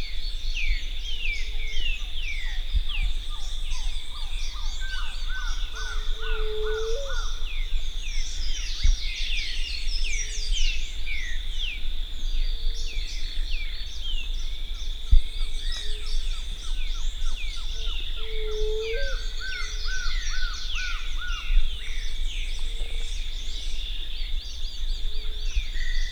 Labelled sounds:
White-tipped Dove (Leptotila verreauxi)
- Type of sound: song